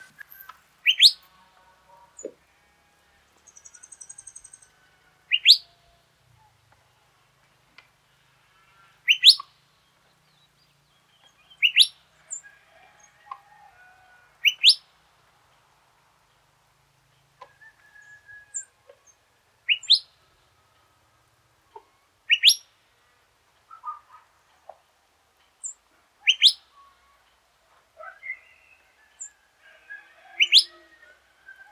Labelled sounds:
Curve-billed Thrasher (Toxostoma curvirostre)
- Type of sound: call
- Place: El Llanillo Redondo, Las Vigas de Ramírez, Veracruz, Veracruz, Mexico
- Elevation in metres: 2900
- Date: 2021-09-06 14:28
- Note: A bird calling from a perch in a pine tree